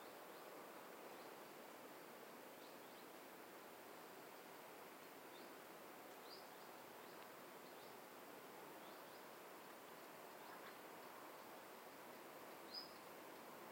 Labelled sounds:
Fieldfare (Turdus pilaris)